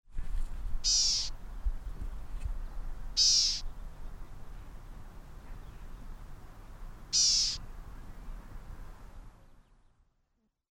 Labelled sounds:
Black-tailed Gnatcatcher (Polioptila melanura)
- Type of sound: call
- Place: Río Vista Natural Resource Park (near Tucson), Pima County, Arizona, United States
- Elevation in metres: 700
- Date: 2018-09-29 09:24
- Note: Calls given while foraging in a palo verde in desert scrub habitat; another individual (presumably the mate) was nearby